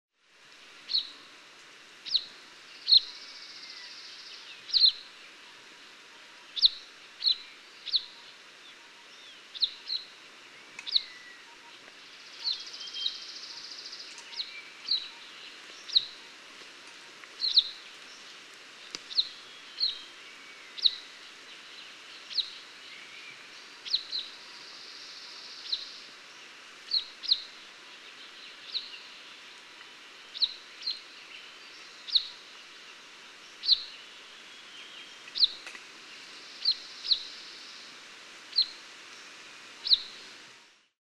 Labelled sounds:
White-tailed Nuthatch (Sitta himalayensis)
- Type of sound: call
- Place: Eagle Nest, Lama camp area, Arrunachal Pradesh, India
- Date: 2018-03-30 09:00